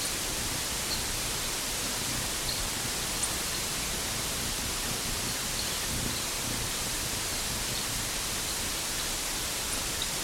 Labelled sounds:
Blue-and-black Tanager (Tangara vassorii)
- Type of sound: call